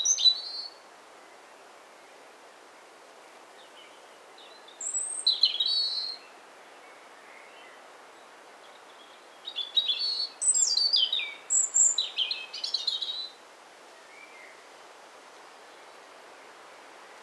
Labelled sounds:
European Robin (Erithacus rubecula)
- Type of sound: song